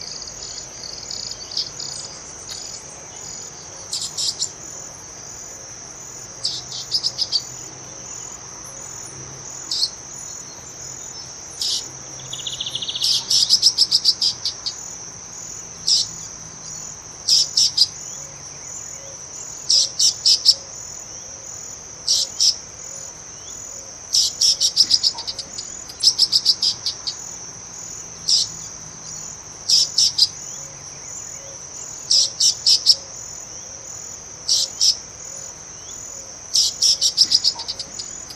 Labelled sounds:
Lined Seedeater (Sporophila lineola)
- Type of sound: alarm call, call
- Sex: female, male
- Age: juvenile
- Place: Setor Samambaia, mata seca, perto da UFG-Agronomia, Goiânia-Goiás, Brazil
- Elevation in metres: 750
- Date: 2018-02-28 09:00